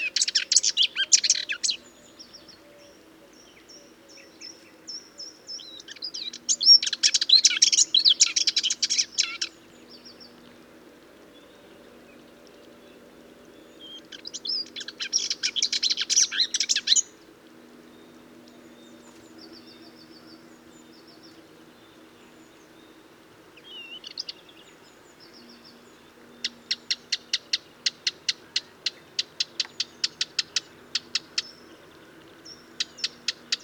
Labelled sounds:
Eastern Subalpine Warbler (Curruca cantillans)